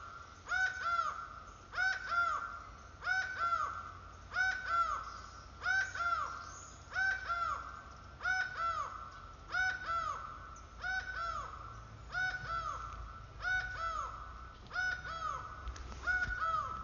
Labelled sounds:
Laughing Falcon (Herpetotheres cachinnans)
- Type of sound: call
- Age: adult
- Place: Arenal Observatory Lodge, San Ramón, Alajuela Province, Costa Rica
- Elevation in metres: 750
- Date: 2021-11-10 08:51
- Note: No modification other than trimming